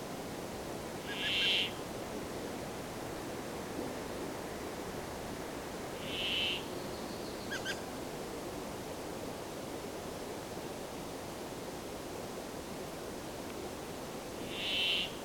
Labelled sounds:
Brambling (Fringilla montifringilla)